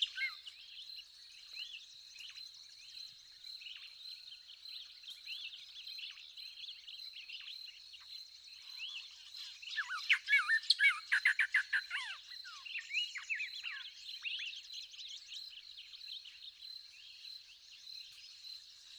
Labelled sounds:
Blue Mockingbird (Melanotis caerulescens)